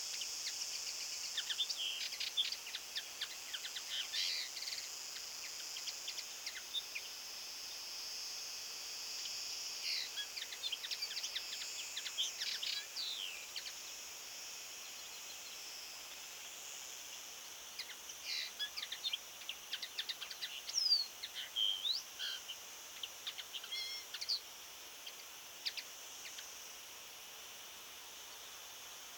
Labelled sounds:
Common Linnet (Linaria cannabina)
- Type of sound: song